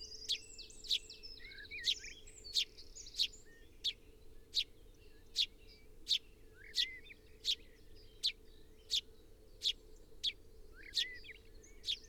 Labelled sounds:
Eurasian Tree Sparrow (Passer montanus)
- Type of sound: call